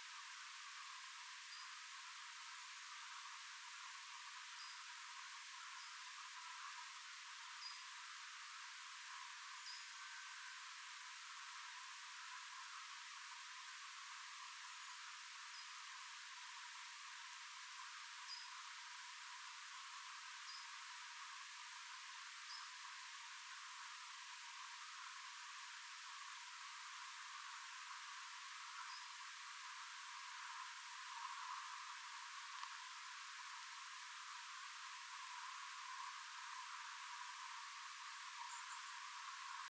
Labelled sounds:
Short-toed Treecreeper (Certhia brachydactyla)
- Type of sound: call